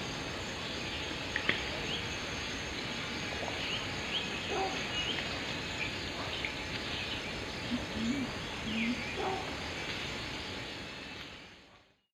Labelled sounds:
Hylarana mortenseni
- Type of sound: advertisement call